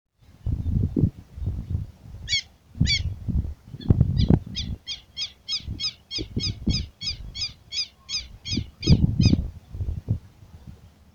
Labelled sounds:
Southern Lapwing (Vanellus chilensis)
- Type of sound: song
- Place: Cachoeira Paulista, São Paulo, Brazil
- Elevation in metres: 550
- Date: 2019-06-16 16:30